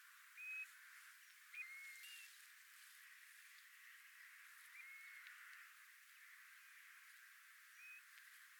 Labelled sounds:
European Golden Plover (Pluvialis apricaria)
- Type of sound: flight call
- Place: Arrondissement de Meaux (near Tancrou), Seine-et-Marne, Île-de-France, France
- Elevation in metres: 140
- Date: 2022-11-19 11:00
- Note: Migration